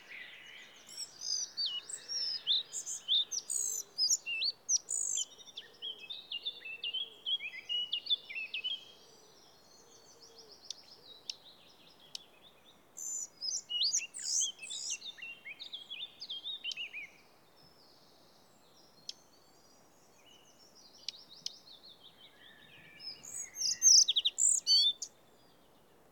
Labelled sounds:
Collared Flycatcher (Ficedula albicollis)
- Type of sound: song
- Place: Brucebo, Gotland, Sweden
- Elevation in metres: 0
- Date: 2015-05-25 05:28
- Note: Song from a bird in the forest close to the sea